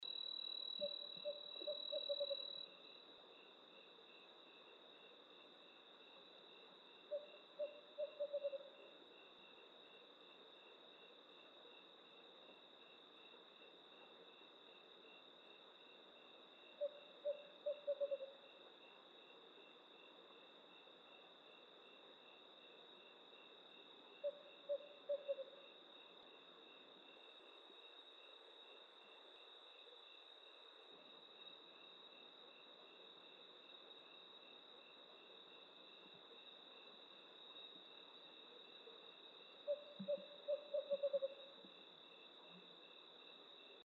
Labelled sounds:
Western Screech Owl (Megascops kennicottii)
- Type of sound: song
- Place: Portal, Arizona, United States
- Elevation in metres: 1400
- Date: 2015-05-31 20:24
- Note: major filtering of tree crickets, stream